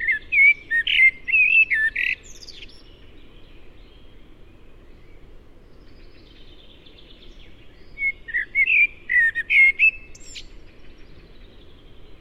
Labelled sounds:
Common Blackbird (Turdus merula)
- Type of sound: song